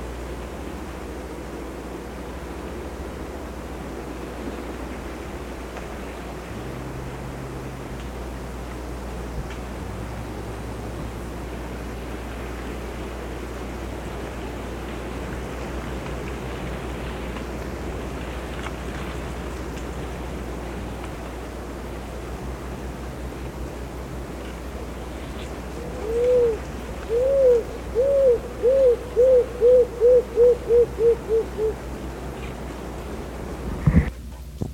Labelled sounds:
Henderson Fruit Dove (Ptilinopus insularis)
- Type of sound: song